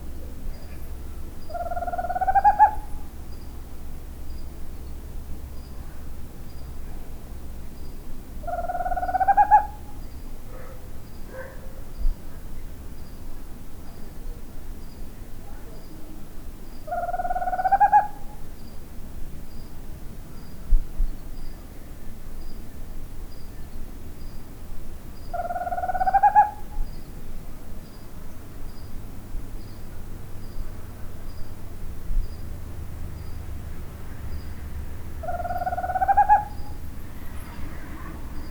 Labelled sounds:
Tropical Screech Owl (Megascops choliba)
- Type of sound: song
- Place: São Gonçalo do Sapucaí, São Gonçalo do Sapucaí, Minas Gerais, Brazil
- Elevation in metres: 850
- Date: 2019-08-23 19:53